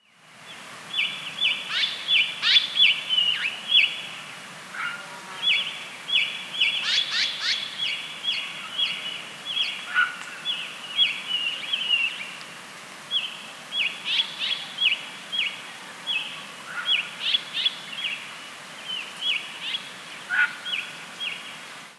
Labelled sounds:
Dusky Woodswallow (Artamus cyanopterus)
- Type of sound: call
- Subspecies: perthi
- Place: Old Mill Dam, Dryandra Woodland, Western Australia, Australia
- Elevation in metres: 320
- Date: 2017-07-31 16:30
- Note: Whistles & chirps